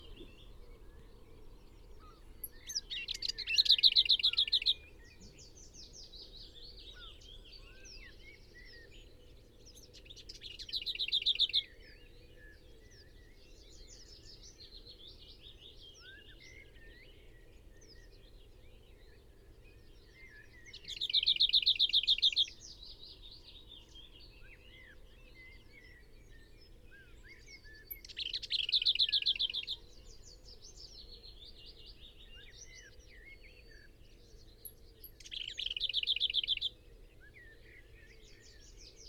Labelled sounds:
Lesser Whitethroat (Curruca curruca)
- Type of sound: song
- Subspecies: curruca
- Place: Ryedale District, (near Helperthorpe), North Yorkshire, England, United Kingdom
- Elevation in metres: 80
- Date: 2019-05-15 05:15